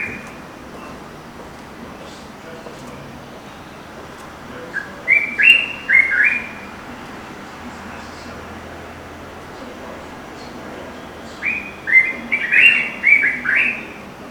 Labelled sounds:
Dark-capped Bulbul (Pycnonotus tricolor)
- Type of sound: song